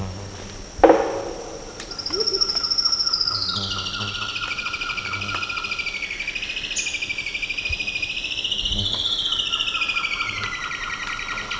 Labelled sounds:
Red-necked Woodpecker (Campephilus rubricollis)
- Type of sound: song
- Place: Noel Kempff Mercado National Park, Huanchaca Dos, Bolivia
- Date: 2002-11-12 06:04
- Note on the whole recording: Perch height 30 m. Distance to mike: 60 m. series of loud, crisp drums. Habitat: Evergreen lowland forest, Gallery forest. Ref: NKM07B163